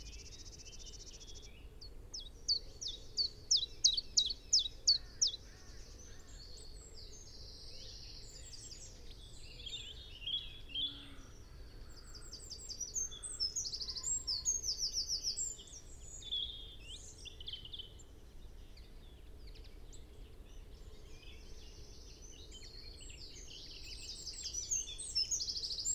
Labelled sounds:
Common Chiffchaff (Phylloscopus collybita)
- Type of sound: song
- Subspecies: collybita
- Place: Ryedale District (near East Lutton), North Yorkshire, England, United Kingdom
- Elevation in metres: 100
- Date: 2022-04-21 07:21